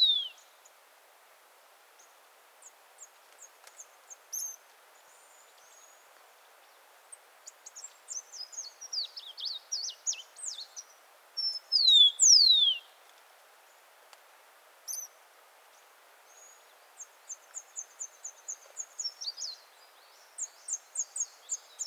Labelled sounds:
Rufous-collared Sparrow (Zonotrichia capensis)
- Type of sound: song